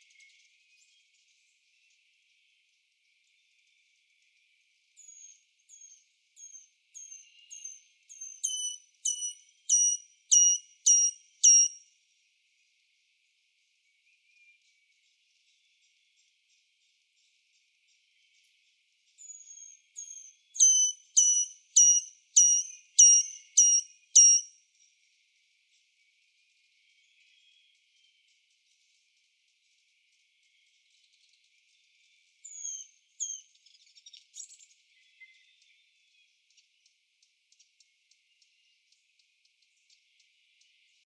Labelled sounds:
Violet-crowned Hummingbird (Leucolia violiceps)
- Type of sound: song